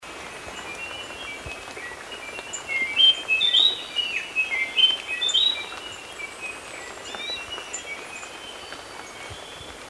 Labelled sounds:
Munchique Wood Wren (Henicorhina negreti)
- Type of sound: song, songs of countersinging birds
- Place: Risaralda: 2 km S Mesenia, Colombia
- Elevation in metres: 2400
- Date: 2004-08-24 06:27